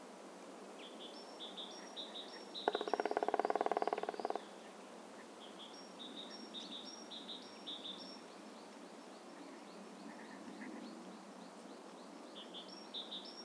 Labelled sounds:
Black Woodpecker (Dryocopus martius)
- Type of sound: call, drumming
- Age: adult
- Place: Arrondissement de Saint-Girons (near Bethmale), Ariège, Occitanie, France
- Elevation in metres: 1400
- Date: 2021-03-22 19:00
- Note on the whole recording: Recorded with a Sennheiser ME66 connected to a ZOOM H4n